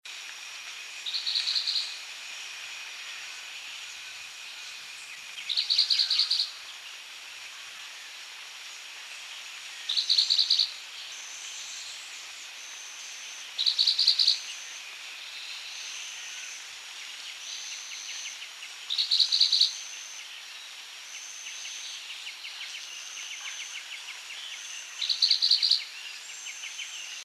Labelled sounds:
Rufous-bellied Euphonia (Euphonia rufiventris)
- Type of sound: call
- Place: Parque Estadual Chandless, Santa Rosa do Purus, Acre, Brazil
- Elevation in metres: 280
- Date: 2008-08-09 11:02